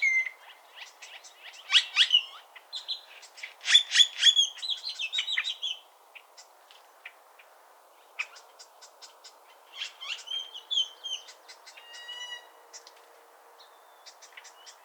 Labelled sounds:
Great-tailed Grackle (Quiscalus mexicanus)